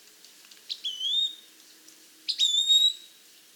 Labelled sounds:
Eastern Wood Pewee (Contopus virens)
- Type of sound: call
- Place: Laguna Verde, Alto Lucero, Veracruz, Mexico
- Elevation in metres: 420
- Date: 2021-09-06 18:30